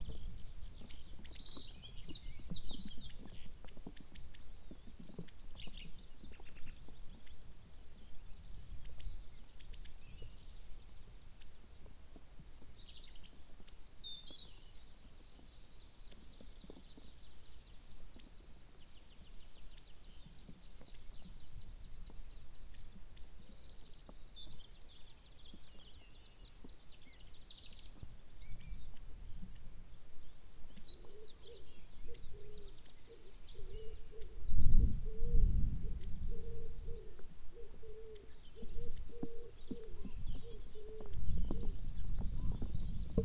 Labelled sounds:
Grey Wagtail (Motacilla cinerea)
- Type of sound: call, flight call
- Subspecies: patriciae
- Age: adult
- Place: Caldeira de Guilherme Moniz, Angra do Heroísmo, Azores, Portugal
- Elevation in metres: 480
- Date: 2023-04-12 19:29